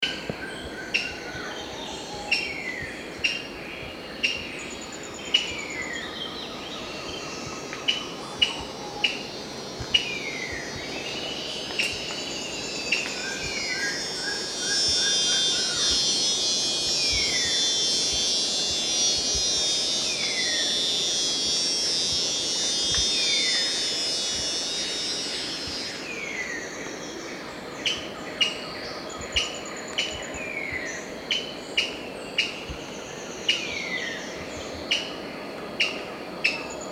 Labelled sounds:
Snethlage's Tody-Tyrant (Hemitriccus minor)
- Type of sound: call
- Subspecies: minor
- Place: Parauapebas, State of Pará, Brazil
- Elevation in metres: 600
- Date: 2020-10-26 07:30